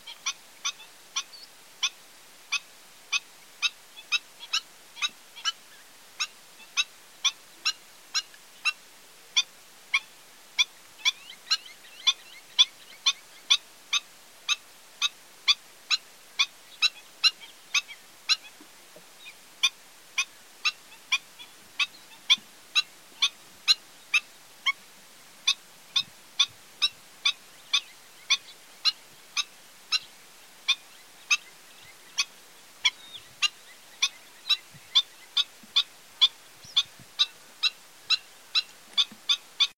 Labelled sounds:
Black-winged Stilt (Himantopus himantopus)
- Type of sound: call